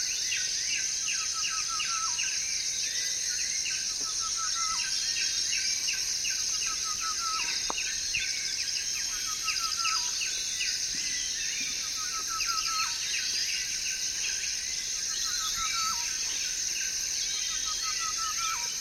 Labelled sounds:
Dark-throated Oriole (Oriolus xanthonotus)
- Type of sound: song